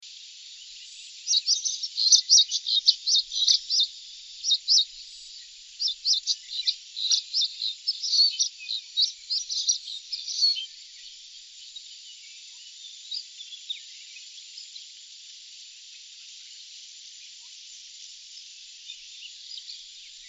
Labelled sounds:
Asian Golden Weaver (Ploceus hypoxanthus)
- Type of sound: song
- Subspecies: chryseus
- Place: Cát Tiên National Park, Vietnam
- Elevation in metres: 140
- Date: 2010-03-05